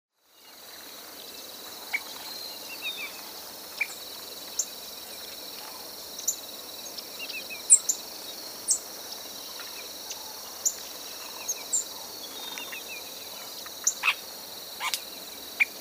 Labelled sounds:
Ash-throated Flycatcher (Myiarchus cinerascens)
- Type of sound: call
- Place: River Lakes Conservation Area near Viera, Brevard Co, Florida, United States
- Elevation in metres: 0
- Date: 2016-11-16 07:59